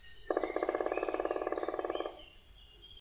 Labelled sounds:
Black Woodpecker (Dryocopus martius)
- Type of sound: drumming
- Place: Oder-Spree (near Schlaubetal), Brandenburg, Germany
- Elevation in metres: 80
- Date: 2022-05-31 05:32